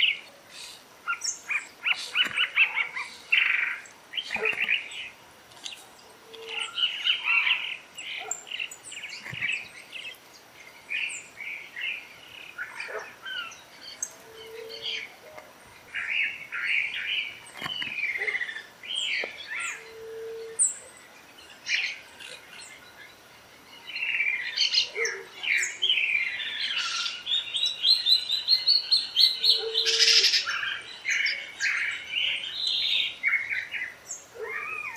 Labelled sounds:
Chalk-browed Mockingbird (Mimus saturninus)
- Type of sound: song
- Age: adult
- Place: Reserva do Setor Sítio de Recreio Caraíbas-Goiânia, Goiás, Brazil
- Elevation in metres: 750
- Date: 2020-03-08 8:27